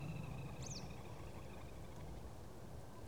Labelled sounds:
Western Yellow Wagtail (Motacilla flava)
- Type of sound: nocturnal flight call
- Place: Arrondissement de Montbard (near Époisses), Côte-d'Or, Bourgogne-Franche-Comté, France
- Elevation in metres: 240
- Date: 2023-04-13 02:09